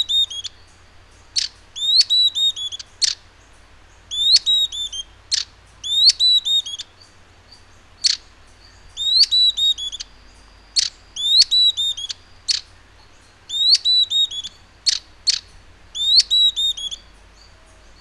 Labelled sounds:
Brown-capped Tyrannulet (Ornithion brunneicapillus)